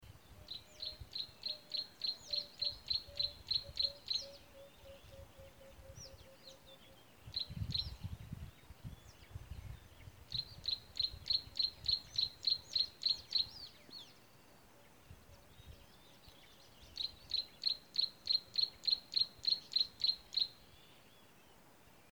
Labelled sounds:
Tawny-flanked Prinia (Prinia subflava)
- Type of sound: song
- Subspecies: melanorhyncha
- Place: Gembe Hills, Kenya
- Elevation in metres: 1400
- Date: 2017-11-28 09:30